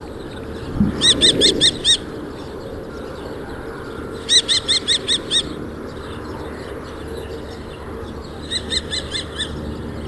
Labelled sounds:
Common Kestrel (Falco tinnunculus)
- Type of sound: call
- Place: Zona Poponaio, Grosseto, Italy
- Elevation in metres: 10
- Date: 2008-05-25